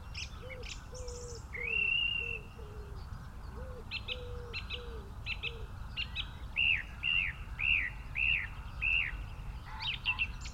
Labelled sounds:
Song Thrush (Turdus philomelos)
- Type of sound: song